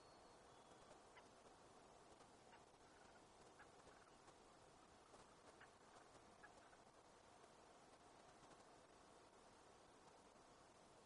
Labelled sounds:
White-tailed Ptarmigan (Lagopus leucura)